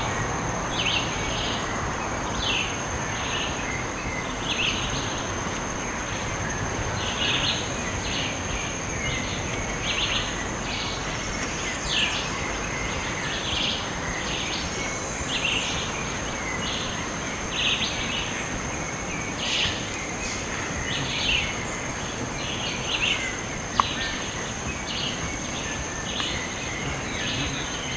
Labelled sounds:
Chivi Vireo (Vireo chivi)
- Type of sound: song